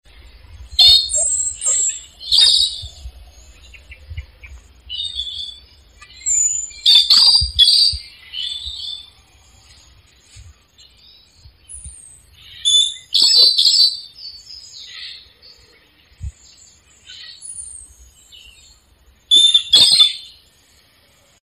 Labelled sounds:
Blacksmith Thrush (Turdus subalaris)
- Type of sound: song
- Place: Córrego Batalha, Guarda-Mor, Minas Gerais, Brazil
- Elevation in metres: 950
- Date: 2006-09-28 11:00